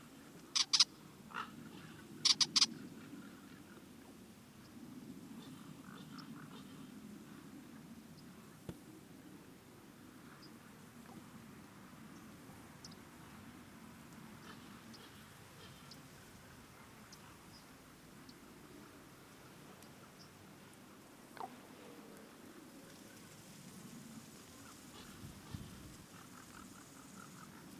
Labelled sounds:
Red-backed Shrike (Lanius collurio)
- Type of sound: alarm call, begging call, call
- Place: Gmina Osieczna (near Wojnowice), Leszno County, Greater Poland Voivodeship, Poland
- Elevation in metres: 70
- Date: 2022-08-16 14:12